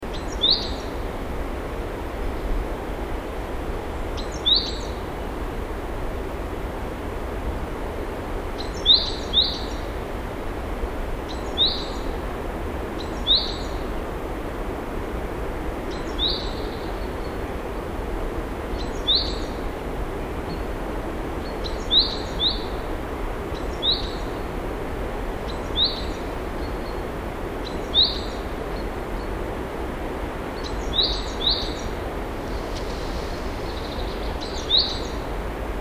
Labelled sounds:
Great Tit (Parus major)
- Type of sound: alarm call, call, song
- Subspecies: major
- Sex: female, male
- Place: La Teste-de-Buch, Gironde, Aquitaine, France
- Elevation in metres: 40
- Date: 2014-02-19 10:30
- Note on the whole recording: Pine forest at top of sand dune, above the ocean. Noise of waves in background. Several Great Tits were calling and singing, while flying from branch to branch in a delimited area, probably their territory. Alarm calls were heard too. We saw a Crested Tit lower in a bush, and then, a pair around a hole in dead treetrunk